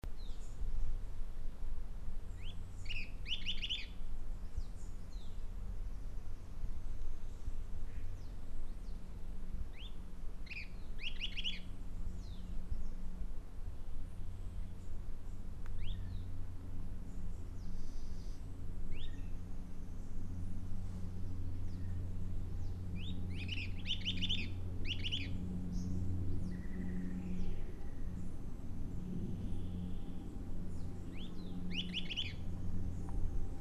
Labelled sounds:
Sooty-headed Tyrannulet (Phyllomyias griseiceps)
- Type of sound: song
- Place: Finca Ramírez, vereda Ayacucho, San Cayetano, Norte de Santander, Colombia
- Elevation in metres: 550
- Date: 2009-12-20 09:00
- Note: The same individual XC298668 after playback. BSA 789